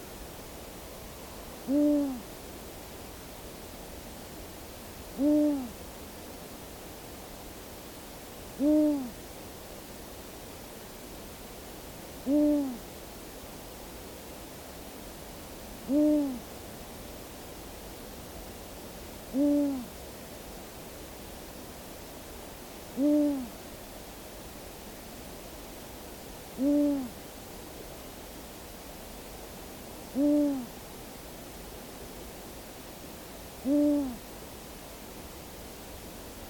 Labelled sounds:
Long-eared Owl (Asio otus)
- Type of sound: song